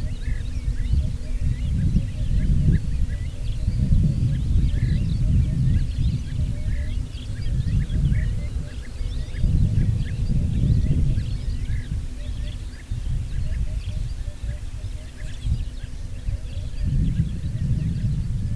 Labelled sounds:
Eurasian Hoopoe (Upupa epops)
- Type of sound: song